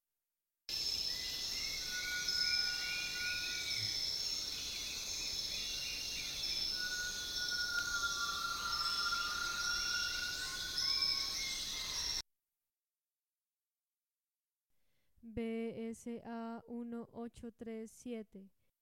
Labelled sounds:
Great Tinamou (Tinamus major)
- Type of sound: song
- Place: PNN Chiribiquete, Solano, Caquetá, Colombia
- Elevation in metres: 350
- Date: 2000-01-01